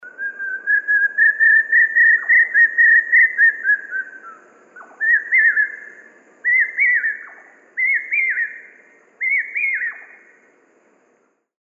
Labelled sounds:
Common Hawk-Cuckoo (Hierococcyx varius)
- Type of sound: call, song
- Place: Thattekad, Ernakulam County, Kerala, India
- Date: 2017-04-11 19:00